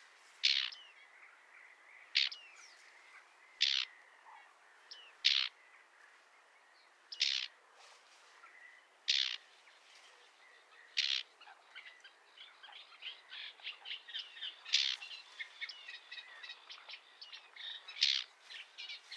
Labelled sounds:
Eurasian Reed Warbler (Acrocephalus scirpaceus)